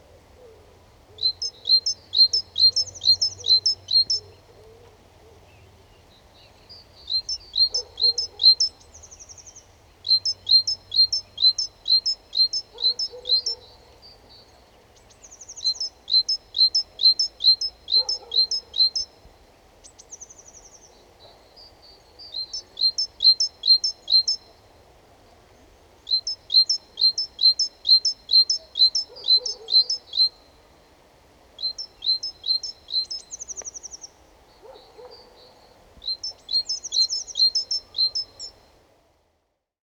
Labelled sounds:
Great Tit (Parus major)
- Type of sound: song